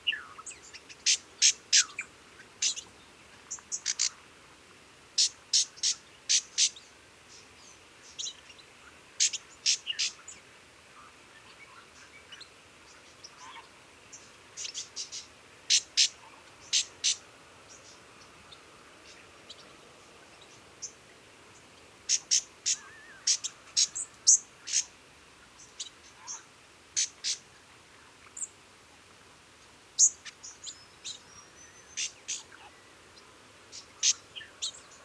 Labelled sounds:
Brown Thornbill (Acanthiza pusilla)
- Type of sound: call